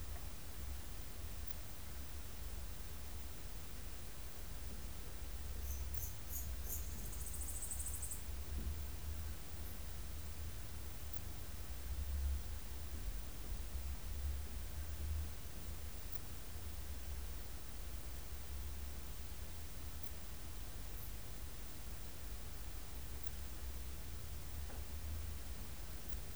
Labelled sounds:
Striated Bush-cricket (Pachytrachis striolatus)
- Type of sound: calling song
- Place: Knezak noerdl. Ill. Bistrika, Slovenia
- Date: 1981-08-31